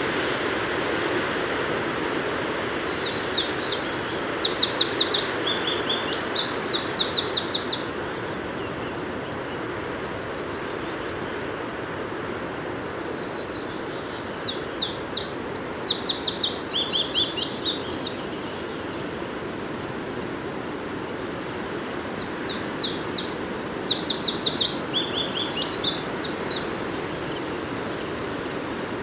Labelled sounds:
Common Chiffchaff (Phylloscopus collybita)
- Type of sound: song